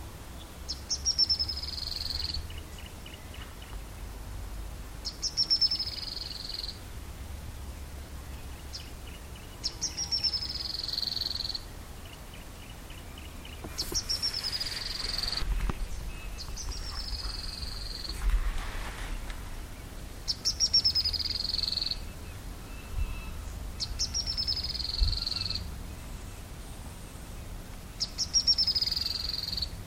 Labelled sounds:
Namaqua Warbler (Phragmacia substriata)
- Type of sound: call
- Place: Camdeboo Local Municipality (near Graaff-Reinet), Western District, Eastern Cape, South Africa
- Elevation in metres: 750
- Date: 2010-01-22 08:30